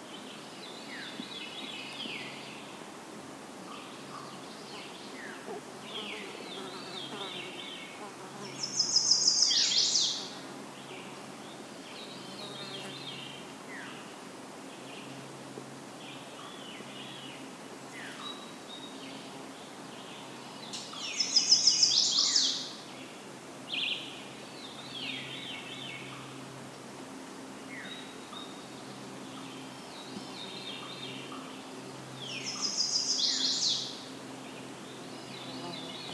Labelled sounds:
Chestnut-sided Warbler (Setophaga pensylvanica)
- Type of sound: song